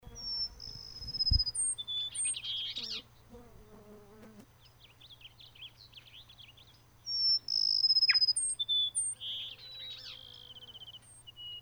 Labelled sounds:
Cassin's Sparrow (Peucaea cassinii)
- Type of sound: song
- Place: Rodeo, Hidalgo County, New Mexico, United States
- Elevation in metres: 1200
- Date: 2011-07-17 07:22